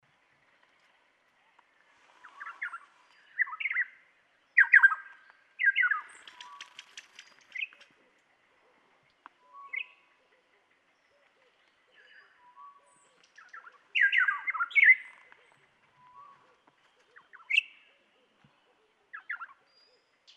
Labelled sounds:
Ethiopian Oriole (Oriolus monacha)
- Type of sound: song
- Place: Harenna Forest, Ethiopia
- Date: 2015-12-12 8:00